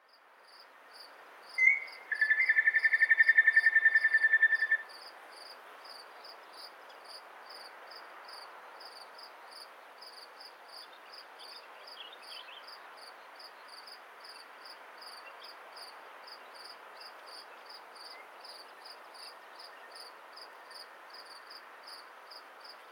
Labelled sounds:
Savile's Bustard (Lophotis savilei)
- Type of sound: song
- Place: Deni Biram Ndao (dunes), Dakar, Senegal
- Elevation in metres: 10
- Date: 2019-09-28 09:00